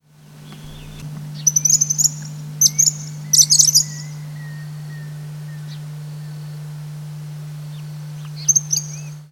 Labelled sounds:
Cattle Tyrant (Machetornis rixosa)
- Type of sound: song
- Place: Bonito, Mato Grosso do Sul State, Brazil
- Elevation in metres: 290
- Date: 2005-05-12